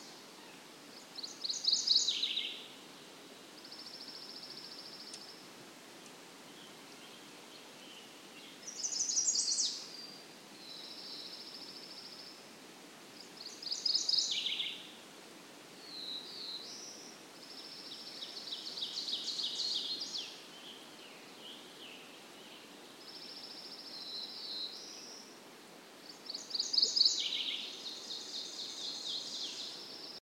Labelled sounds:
Mourning Warbler (Geothlypis philadelphia)
- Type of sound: song